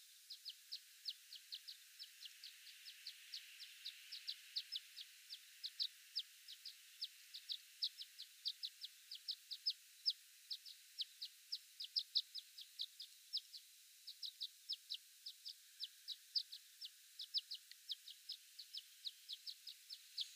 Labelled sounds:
Violet-green Swallow (Tachycineta thalassina)
- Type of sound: flight dawn song